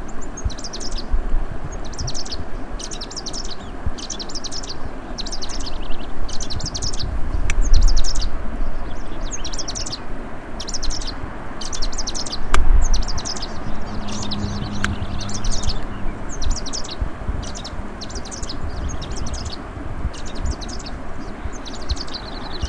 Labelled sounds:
Giant Conebill (Conirostrum binghami)
- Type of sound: song